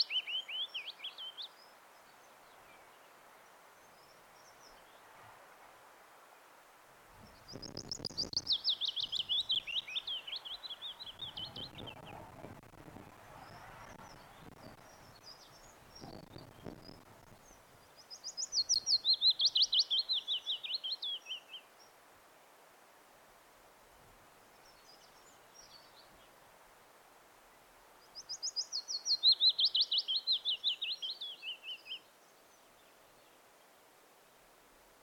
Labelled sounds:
Willow Warbler (Phylloscopus trochilus)
- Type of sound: song